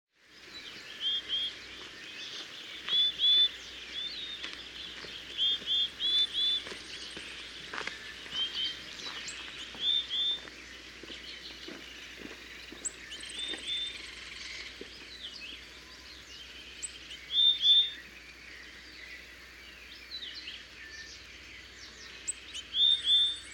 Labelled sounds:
Yellow-crowned Euphonia (Euphonia luteicapilla)
- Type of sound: call
- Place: Bajo Frio, Panama
- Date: 2015-03-03 12:00